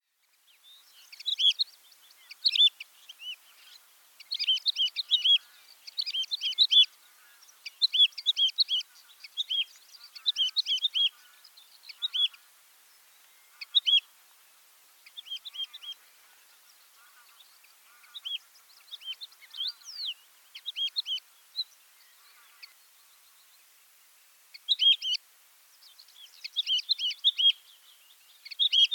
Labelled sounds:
Woodlark (Lullula arborea)
- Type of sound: call, song
- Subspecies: arborea
- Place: Bleekersvallei, Dunes of Texel National Park (near De Koog), Texel, Noord-Holland, Netherlands
- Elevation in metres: 10
- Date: 2020-05-07 06:30
- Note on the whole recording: call of two birds (pair) and one short song strophe